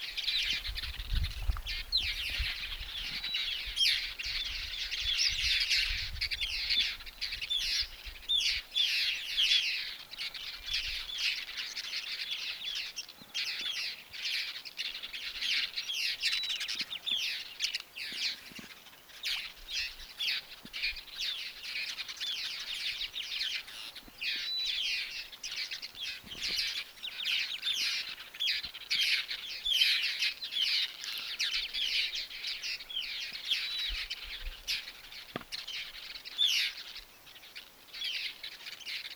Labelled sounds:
South African Cliff Swallow (Petrochelidon spilodera)
- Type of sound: call